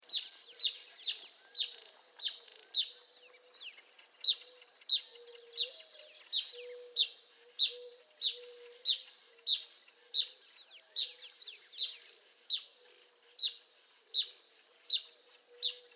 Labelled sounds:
Canyon Wren (Catherpes mexicanus)
- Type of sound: call, song
- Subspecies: conspersus
- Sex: female, male
- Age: adult
- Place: Happy Camp Canyon, Dos Cabezas Mtns., Cochise County, Arizona, United States
- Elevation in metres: 1200
- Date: 2020-07-27 05:28
- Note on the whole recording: family group (at least three birds around); calls at start were by the bird that ended up singing, presumably the male, while two female songs given before the male songs and more after were presumably by the female (duh!?)